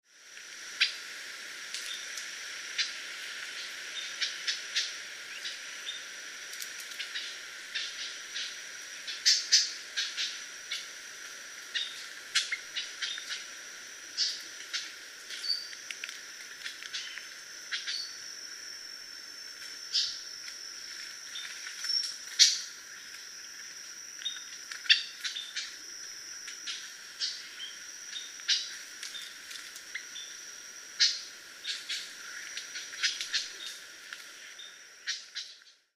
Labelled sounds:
Kadavu Fantail (Rhipidura personata)
- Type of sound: call
- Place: Vunisea - Namara Road, Kadavu, Fiji
- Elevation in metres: 100
- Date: 2012-06-28 12:17
- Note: Two birds moving through lower strata of a patch of secondary forest. Birds aware of my presence, inspecting me curiously from time to time.Recording equipment: Telinga Pro 7 Stereo Dat Mic, Sound Devices 702